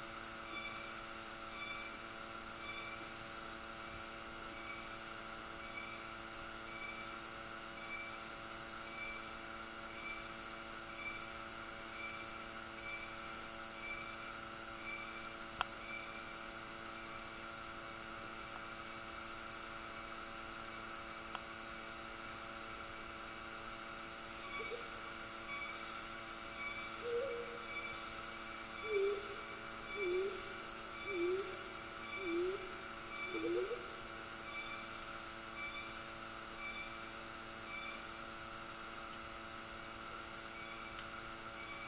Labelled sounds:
Black-faced Coucal (Centropus melanops)
- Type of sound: song